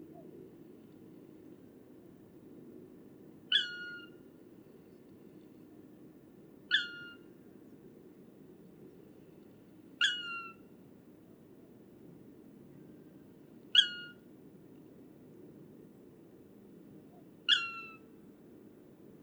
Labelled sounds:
Black Woodpecker (Dryocopus martius)
- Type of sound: call